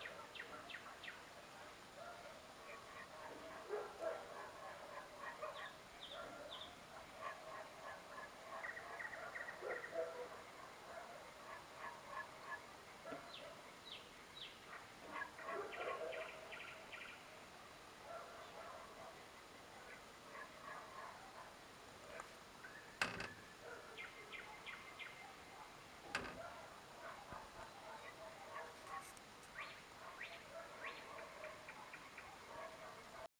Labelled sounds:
Thrush Nightingale (Luscinia luscinia)
- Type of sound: song